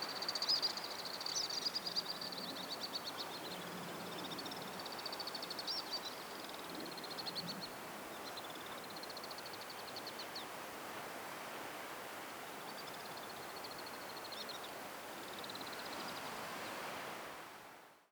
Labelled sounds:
Alpine Swift (Tachymarptis melba)
- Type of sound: flight call